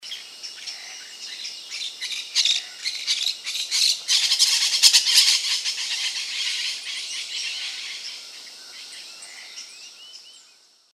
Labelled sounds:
Maroon-bellied Parakeet (Pyrrhura frontalis)
- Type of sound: flight call
- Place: Conceicao do Castelo. Fazenda Pindobas IV, Brazil
- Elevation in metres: 1200
- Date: 2001-01-28 08:39
- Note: Fazenda Pindobas IV. Edge of humid forest. Flock of about 10 birds